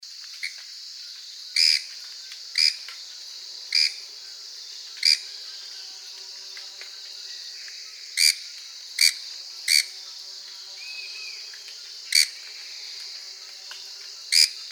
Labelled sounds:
Snethlage's Tody-Tyrant (Hemitriccus minor)
- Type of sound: call, song
- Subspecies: snethlageae
- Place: Borba, Amazonas, Brazil
- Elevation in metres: 30
- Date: 2004-08-16 07:27